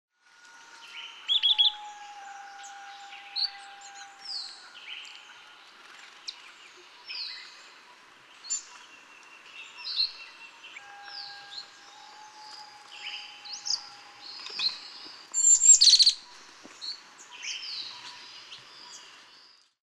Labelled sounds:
Yellow-cheeked Tit (Machlolophus spilonotus)
- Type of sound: call
- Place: Eagle Nest, Lama camp area, Arrunachal Pradesh, India
- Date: 2018-03-30 09:00